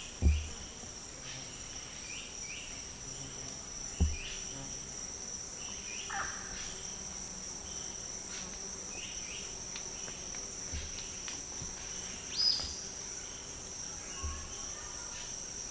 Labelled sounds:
Sulphury Flycatcher (Tyrannopsis sulphurea)